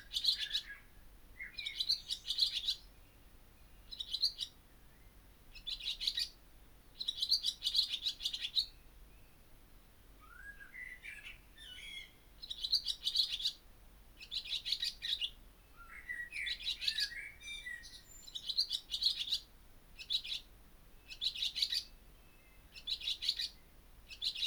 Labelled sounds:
Barn Swallow (Hirundo rustica)
- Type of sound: song